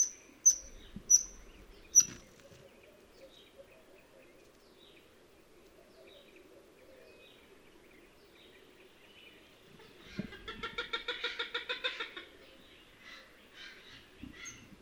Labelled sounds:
Blue-throated Mountaingem (Lampornis clemenciae)
- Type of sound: call